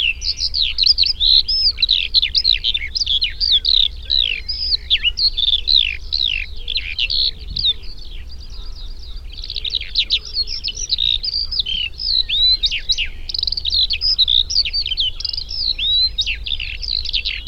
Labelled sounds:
Eurasian Skylark (Alauda arvensis)
- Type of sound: song